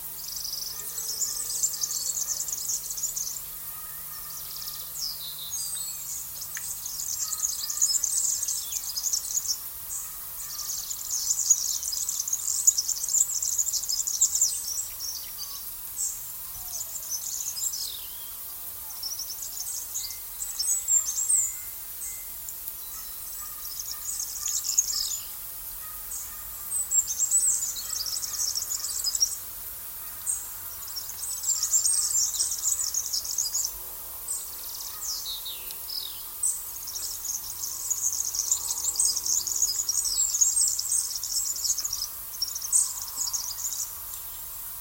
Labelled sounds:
European Serin (Serinus serinus)
- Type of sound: song
- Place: Briteiros (Santo Estêvão), Guimarães, Braga, Portugal
- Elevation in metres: 130
- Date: 2022-10-05 12:00